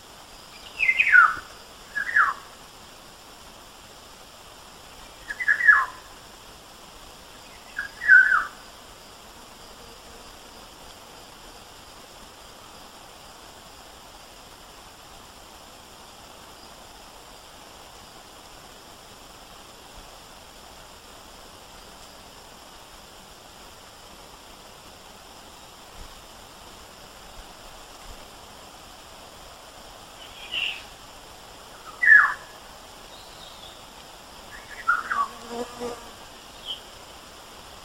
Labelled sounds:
Eurasian Golden Oriole (Oriolus oriolus)
- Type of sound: song